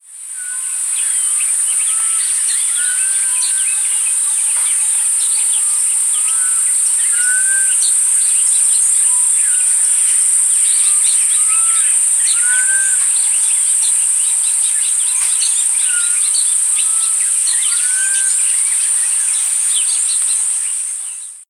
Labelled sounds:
Black Cuckoo (Cuculus clamosus)
- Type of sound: song
- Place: Nakuru, Nakuru County, Kenya
- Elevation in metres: 1800
- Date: 2017-06-02 06:20
- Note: Bird singing from woodland below Lake Nakuru Lodge. Recorded using iPhone 5s, amplified using Audacity